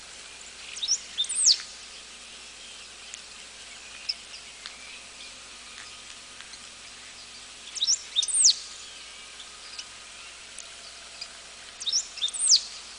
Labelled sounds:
Pampa Finch (Embernagra platensis)
- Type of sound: song
- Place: Cotiporã, Rio Grande do Sul, Brazil
- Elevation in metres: 360
- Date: 2012-07-09 07:41